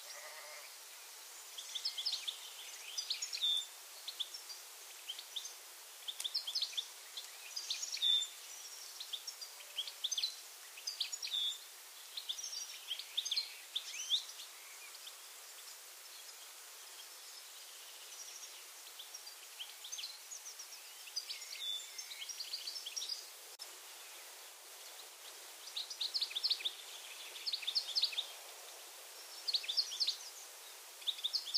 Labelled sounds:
European Goldfinch (Carduelis carduelis)